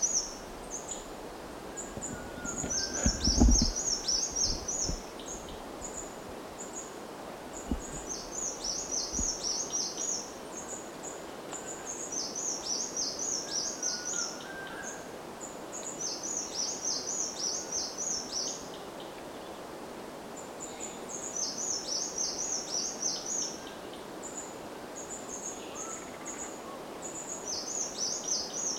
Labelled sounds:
Capped Conebill (Conirostrum albifrons)
- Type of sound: song